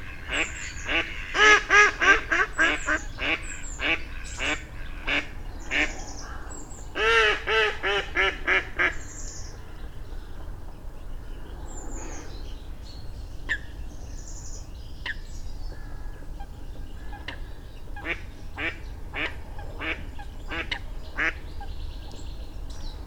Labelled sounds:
Mallard (Anas platyrhynchos)
- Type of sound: call